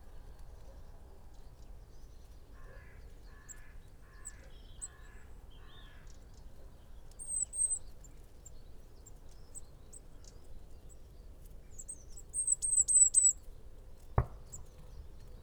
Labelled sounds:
Eurasian Blue Tit (Cyanistes caeruleus)